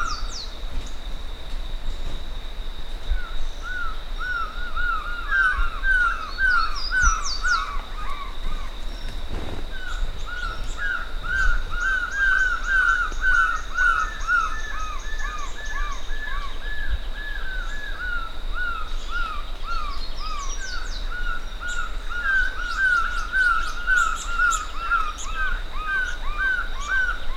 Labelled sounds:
Black-throated Trogon (Trogon rufus)
- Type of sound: song